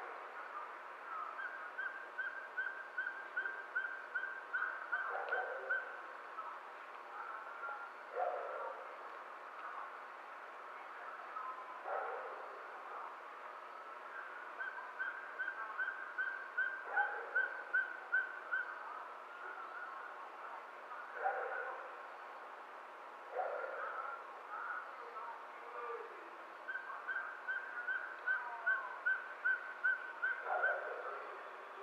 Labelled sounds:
Ferruginous Pygmy Owl (Glaucidium brasilianum)
- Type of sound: song